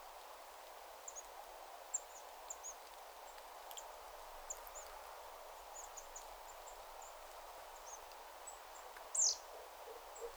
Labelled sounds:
Marsh Tit (Poecile palustris)
- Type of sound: call